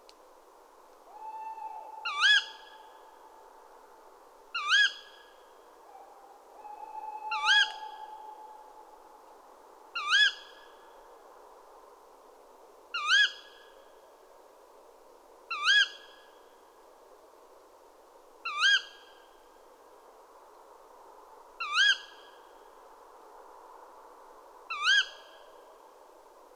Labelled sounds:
Tawny Owl (Strix aluco)